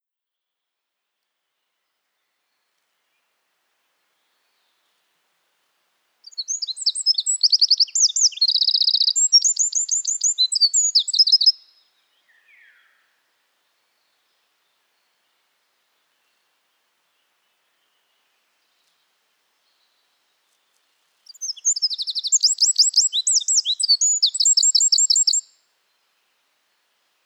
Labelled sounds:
Eurasian Wren (Troglodytes troglodytes)
- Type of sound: song
- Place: Selgise, Peipsiääre Parish, Tartu maakond, Estonia
- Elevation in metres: 100
- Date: 2021-06-06 08:30
- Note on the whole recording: HPF. Same as XC656659